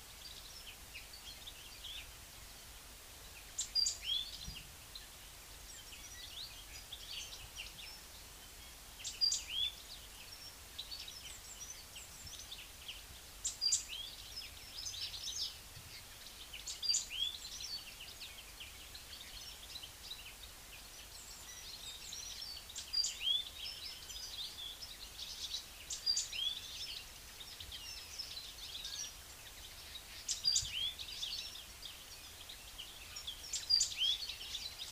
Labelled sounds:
Great Tit (Parus major)
- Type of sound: call